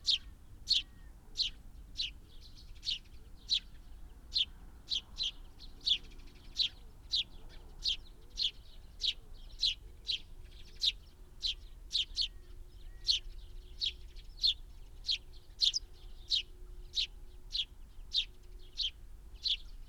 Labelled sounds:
Eurasian Tree Sparrow (Passer montanus)